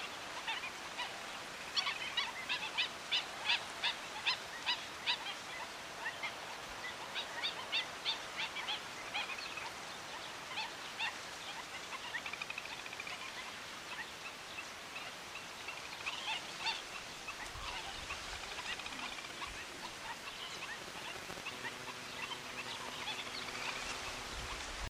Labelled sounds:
Black-winged Stilt (Himantopus himantopus)
- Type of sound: call